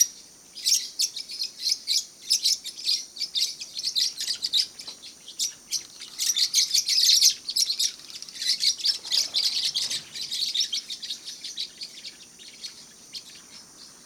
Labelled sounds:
Spectacled Parrotlet (Forpus conspicillatus)
- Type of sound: call